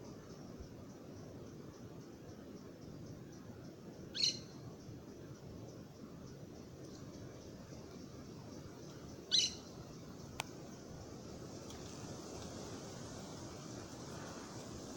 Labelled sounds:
Orange-chinned Parakeet (Brotogeris jugularis)
- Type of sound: call